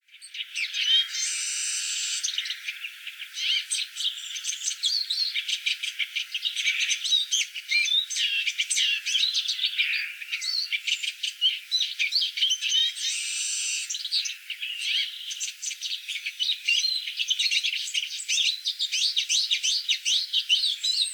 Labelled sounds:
Eurasian Siskin (Spinus spinus)
- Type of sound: song
- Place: Heide-Ruesdorf, Dithmarschen, Schleswig-Holstein, Germany
- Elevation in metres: 10
- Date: 2013-04-07 07:05
- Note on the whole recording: Song was trapped in my garden